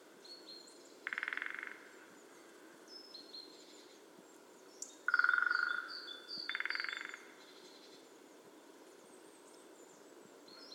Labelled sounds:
Great Spotted Woodpecker (Dendrocopos major)
- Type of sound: drumming